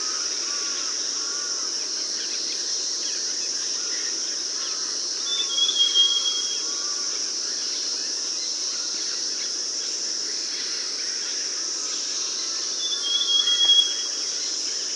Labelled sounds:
Rufous Sibia (Heterophasia capistrata)
- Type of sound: song